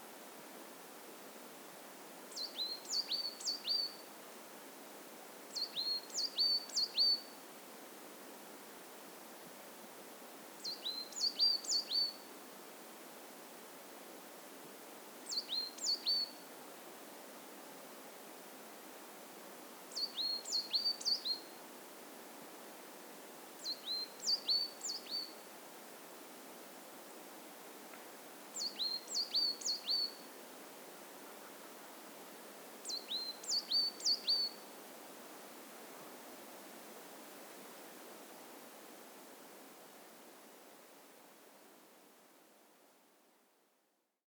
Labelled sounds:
Coal Tit (Periparus ater)
- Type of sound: song